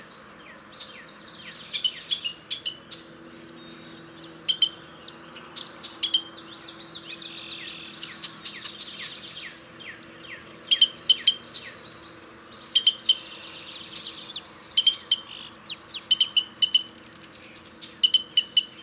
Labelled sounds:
Virginia Rail (Rallus limicola)
- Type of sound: call
- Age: adult
- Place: HBHS Hollis, Hillsborough County, New Hampshire, United States
- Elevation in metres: 130
- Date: 2021-05-22 08:30